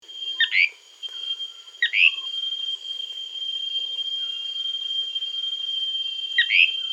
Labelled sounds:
Snow-capped Manakin (Lepidothrix nattereri)
- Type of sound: song
- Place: Cristalino Jungle Lodge, MT, Brazil
- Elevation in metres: 250
- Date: 2009-09-18 10:20